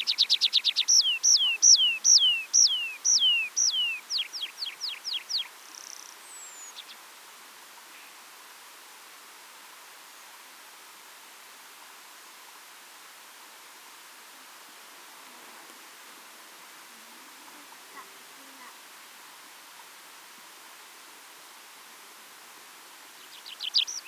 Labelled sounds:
Tree Pipit (Anthus trivialis)